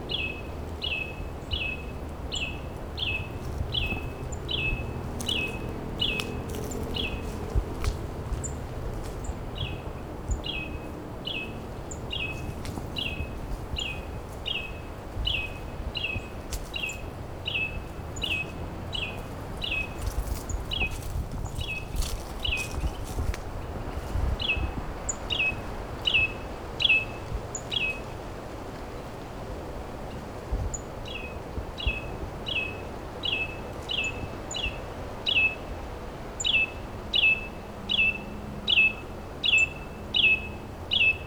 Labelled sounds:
Carolina Wren (Thryothorus ludovicianus)
- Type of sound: call